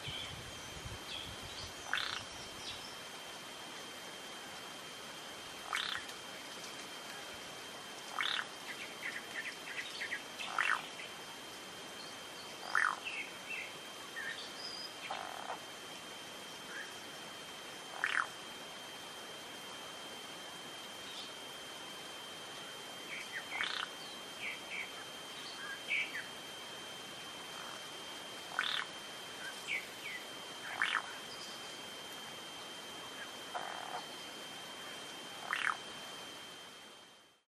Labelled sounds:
Croaking Ground Dove (Columbina cruziana)
- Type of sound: song